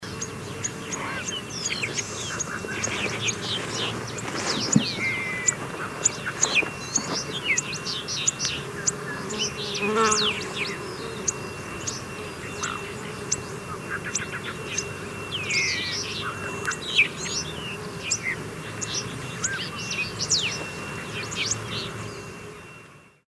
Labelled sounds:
Vermilion Flycatcher (Pyrocephalus obscurus)
- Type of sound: call
- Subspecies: piurae
- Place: Guayas: 3 km E Pacoa Beach, Ecuador
- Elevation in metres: 10
- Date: 2002-03-10 11:20